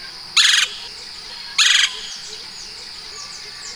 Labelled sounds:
Hoffmann's Woodpecker (Melanerpes hoffmannii)
- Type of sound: call
- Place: Puntarenas, Costa Rica
- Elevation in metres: 1400
- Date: 2013-05-29 06:00